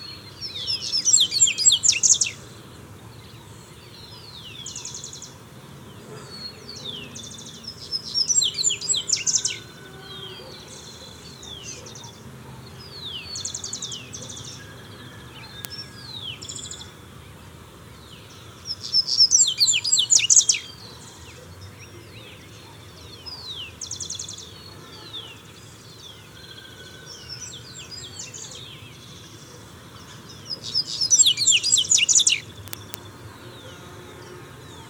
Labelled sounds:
Yellow-bellied Seedeater (Sporophila nigricollis)
- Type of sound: song